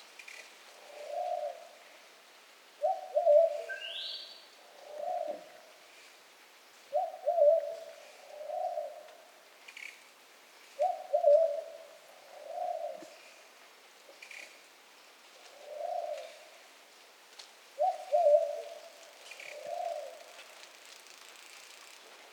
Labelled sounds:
Plumbeous Pigeon (Patagioenas plumbea)